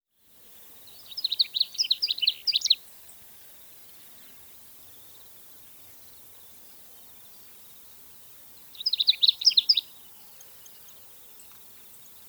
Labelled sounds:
Bell's Sparrow (Artemisiospiza belli)
- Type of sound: call, song
- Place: Proctor Valley Rd, San Diego County, California, United States
- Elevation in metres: 170
- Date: 2023-05-20 07:17
- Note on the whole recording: pair interacting